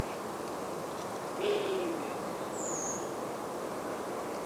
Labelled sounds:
Redwing (Turdus iliacus)
- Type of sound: flight call
- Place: Maarn, Utrechtse Heuvelrug, Utrecht, Netherlands
- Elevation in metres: 10
- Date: 2019-03-12 04:00
- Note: aberrant redwing